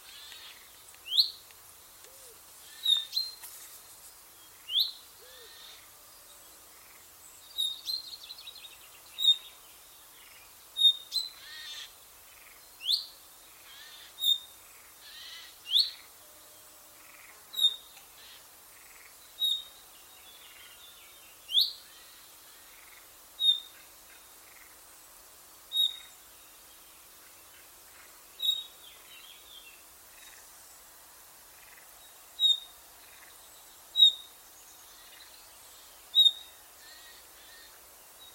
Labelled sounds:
Common Chaffinch (Fringilla coelebs)
- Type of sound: call